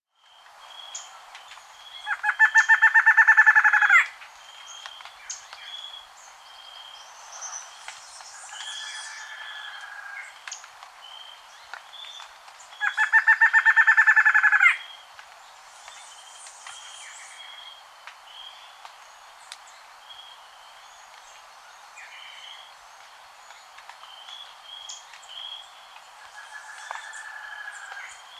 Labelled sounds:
Chestnut-backed Antshrike (Thamnophilus palliatus)